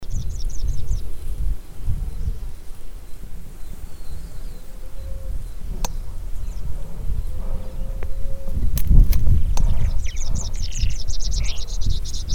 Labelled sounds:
Greater Yellow Finch (Sicalis auriventris)
- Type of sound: song
- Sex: male
- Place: Cerro Curamalal (Serranías de Ventania), Pdo. Saavedra, Pcia. Buenos Aires, Argentina
- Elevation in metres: 956
- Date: 2015-11-30 10:00
- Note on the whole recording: Sicalis holmbergi: Ind 3 BLL483-01B (cont. in C). Lopez-Lanus (2017) A new species of Yellow-Finch (Thraupidae: Sicalis) from